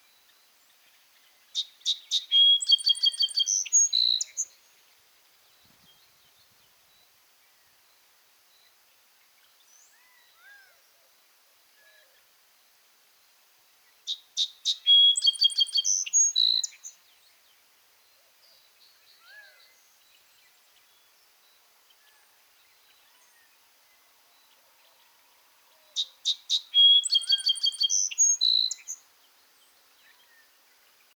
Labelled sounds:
Song Sparrow (Melospiza melodia)
- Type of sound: song